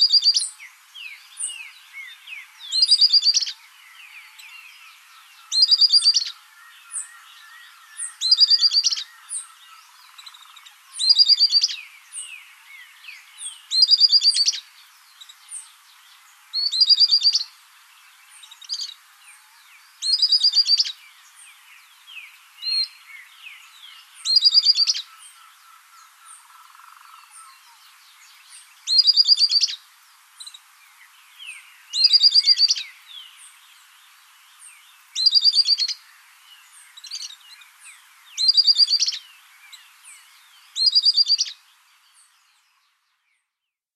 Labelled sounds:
Southern Beardless Tyrannulet (Camptostoma obsoletum)
- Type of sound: song